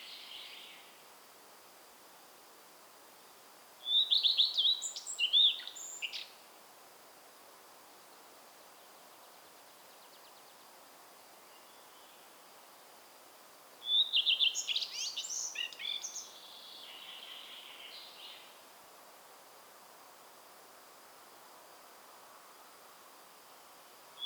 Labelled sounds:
Common Redstart (Phoenicurus phoenicurus)
- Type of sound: song